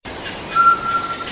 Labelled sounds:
Grey Tinamou (Tinamus tao)
- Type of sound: song
- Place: Santo Antônio do Leverger, Santo Antônio do Leverger, Mato Grosso, Brazil
- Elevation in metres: 150
- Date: 2013-12-10 17:30